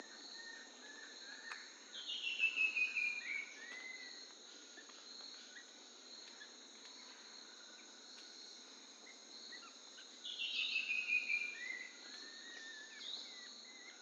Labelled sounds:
Elegant Woodcreeper (Xiphorhynchus elegans)
- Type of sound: song
- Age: adult
- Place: Nueva Esperanza, Pando, BO, Bolivia
- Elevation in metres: 100
- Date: 2021-08-21 07:47